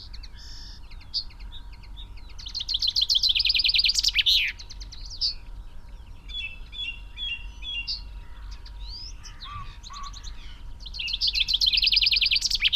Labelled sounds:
Common Chaffinch (Fringilla coelebs)
- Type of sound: song
- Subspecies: coelebs
- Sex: male
- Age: adult
- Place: Ryedale District, (near Helperthorpe), North Yorkshire, England, United Kingdom
- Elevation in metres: 80
- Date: 2020-04-03 07:04
- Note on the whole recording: Chaffinch song ... XLR mics in a SASS on tripod to Zoom H5 ... not filtered ... background noise ... taken from extended recording